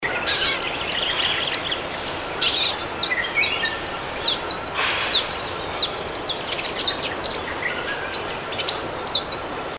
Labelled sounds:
Reichenbach's Sunbird (Anabathmis reichenbachii)
- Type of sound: song
- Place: Limbe Botanical Garden, Limbe, Cameroon
- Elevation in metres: 0
- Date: 2012-03-07